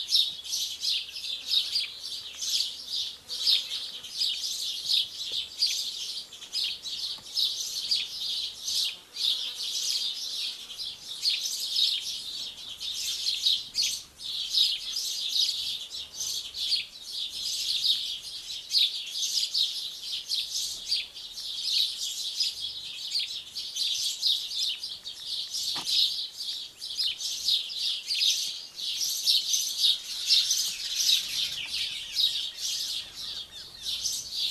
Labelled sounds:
House Sparrow (Passer domesticus)